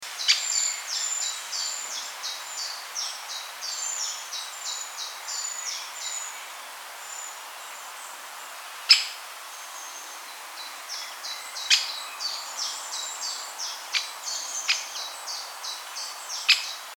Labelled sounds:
Great Spotted Woodpecker (Dendrocopos major)
- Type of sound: call
- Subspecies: anglicus
- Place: Ashdown Forest (near Friends carpark ), East Sussex, England, United Kingdom
- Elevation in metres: 170
- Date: 2016-06-13 12:46